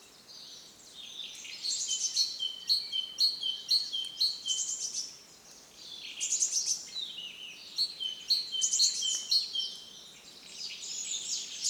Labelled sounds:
Great Tit (Parus major)
- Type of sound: song